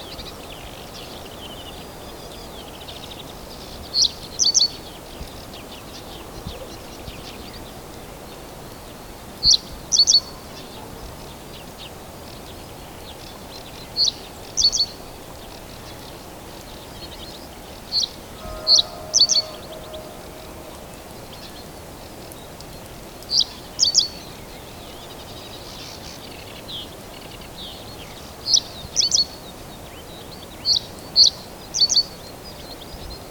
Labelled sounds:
Common Reed Bunting (Emberiza schoeniclus)
- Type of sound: song